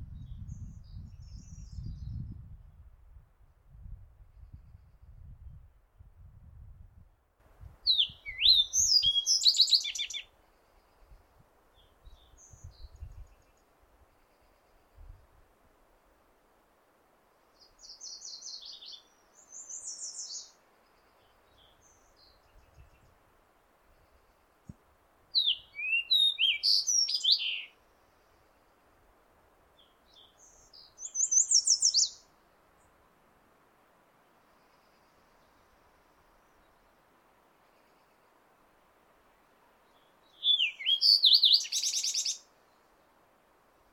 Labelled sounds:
Slate-colored Fox Sparrow (Passerella schistacea)
- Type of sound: song